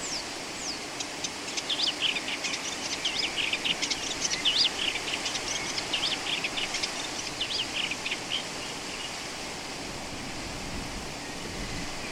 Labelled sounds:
Red-backed Shrike (Lanius collurio)